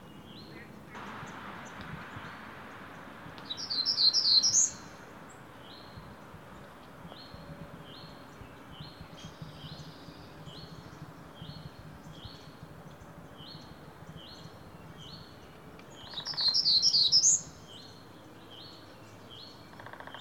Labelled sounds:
Black-throated Grey Warbler (Setophaga nigrescens)
- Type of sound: song
- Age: adult
- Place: Greater Vancouver A (near Vancouver), Greater Vancouver, British Columbia, Canada
- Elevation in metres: 70
- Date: 2020-05-06 07:30
- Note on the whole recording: Rode microphone (mono), with HbN Pro deck. Bass roll-off switched to "on" microphone. The recording is unmodified. Bird was seen, and a brief video was made of it. Townsends Warblers were also present, in the park, but their call is not apparent in this sequence. The bird was behaving as if it was on territory, based on the persistence of its calling from one limited area, and its presence on 3 successive days at the site. Sex is of the bird is unknown. The sounds for this species on Xeno-canto and other sites vary widely, depending partly on location recorded